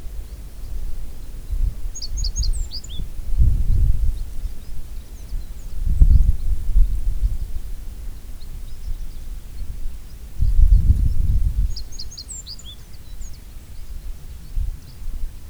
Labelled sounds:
Japanese Reed Bunting (Emberiza yessoensis)
- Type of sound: song